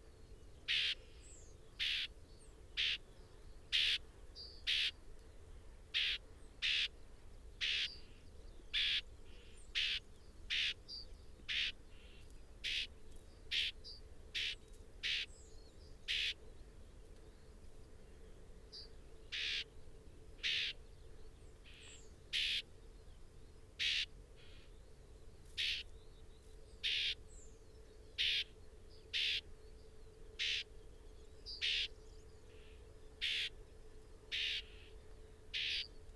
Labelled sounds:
Common Whitethroat (Curruca communis)
- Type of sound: call